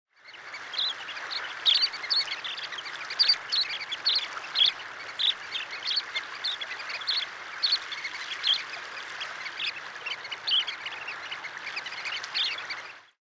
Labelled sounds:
Curlew Sandpiper (Calidris ferruginea)